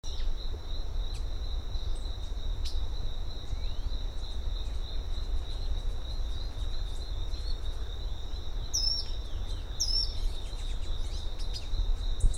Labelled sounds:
Ochre-lored Flatbill (Tolmomyias flaviventris)
- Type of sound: song
- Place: Porto Velho, Rondônia, Brazil
- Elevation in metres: 120
- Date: 2011-02-14 08:00